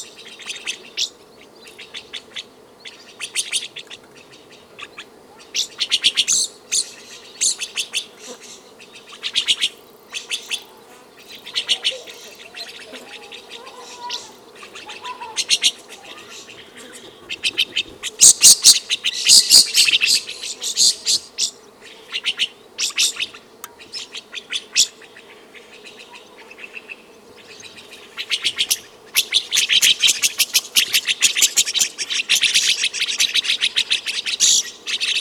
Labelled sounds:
Rosy Starling (Pastor roseus)